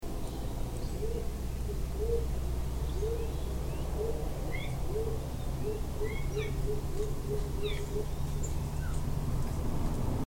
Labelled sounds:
White-bibbed Fruit Dove (Ptilinopus rivoli)
- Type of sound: song
- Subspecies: bellus
- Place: Kumul Lodge, Enga province, Papua New Guinea
- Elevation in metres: 2800
- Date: 2019-07-26 17:30